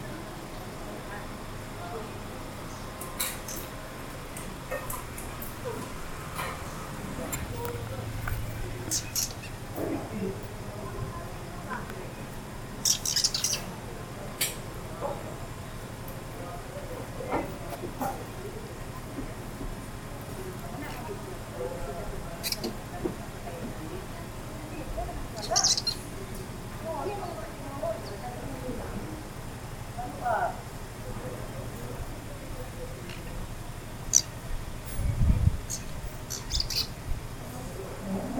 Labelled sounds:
Bornean Swiftlet (Collocalia dodgei)
- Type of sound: call